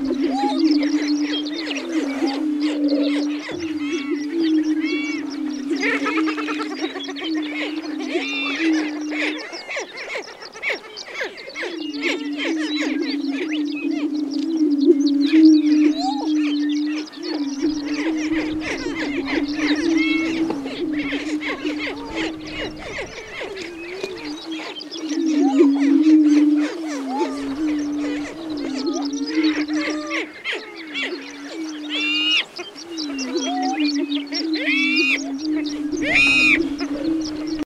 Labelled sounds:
Greater Prairie Chicken (Tympanuchus cupido)